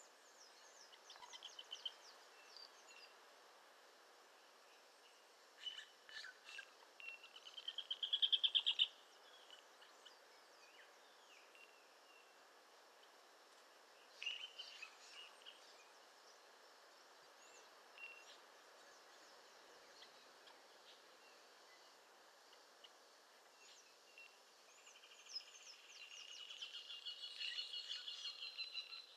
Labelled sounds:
Rufous Hornero (Furnarius rufus)